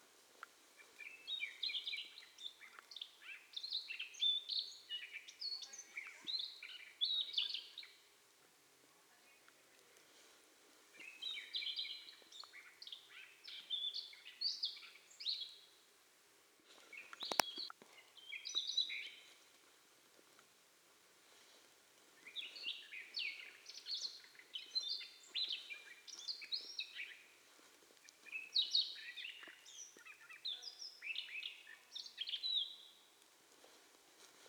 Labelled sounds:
Siberian Rubythroat (Calliope calliope)
- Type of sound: song
- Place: Kabansky District, Buryatiya Republits, Russian Federation
- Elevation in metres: 460
- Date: 2019-06-22 05:00